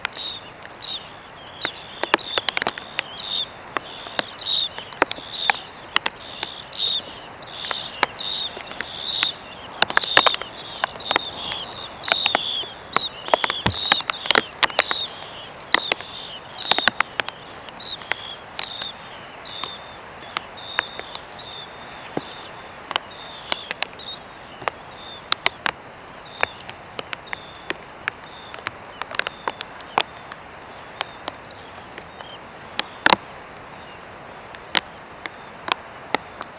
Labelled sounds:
Dunlin (Calidris alpina)
- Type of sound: flight call, nocturnal flight call
- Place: Ouessant, Finistère, Bretagne, France
- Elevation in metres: 30
- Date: 2020-08-16 01:00